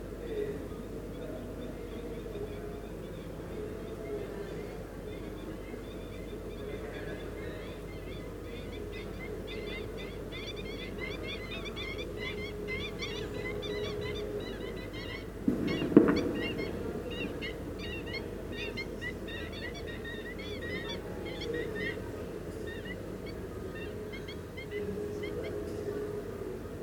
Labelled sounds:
Black-winged Stilt (Himantopus himantopus)
- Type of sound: nocturnal flight call
- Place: Plaça Vila VNG - Catalunya, Spain
- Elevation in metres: 20
- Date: 2020-06-14 00:21